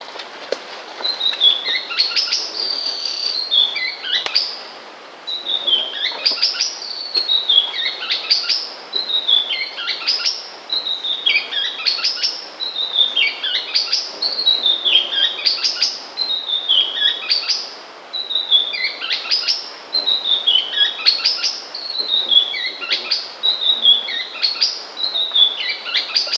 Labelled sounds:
Grey-throated Leaftosser (Sclerurus albigularis)
- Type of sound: song
- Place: Reserva Curi-Cancha, Monteverde, Costa Rica
- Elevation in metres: 1500
- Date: 2015-11-24 13:00
- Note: Gray throated foliage-gleanner Curicancha reserve, Monteverde, CR. Johan Chaves 2015